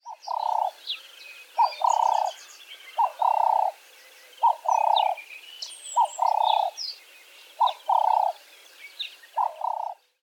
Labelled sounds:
Ring-necked Dove (Streptopelia capicola)
- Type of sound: call
- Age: adult
- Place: Ditsobotla Local Municipality (near Dupperspos), Ngaka Modiri Molema, North West, South Africa
- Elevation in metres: 1500
- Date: 2021-02-12 06:00